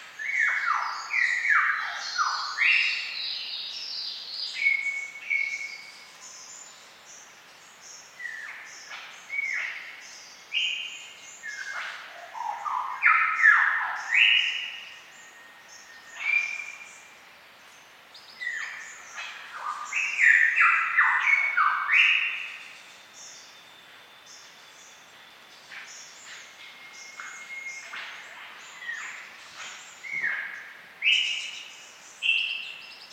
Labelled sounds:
Albert's Lyrebird (Menura alberti)
- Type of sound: song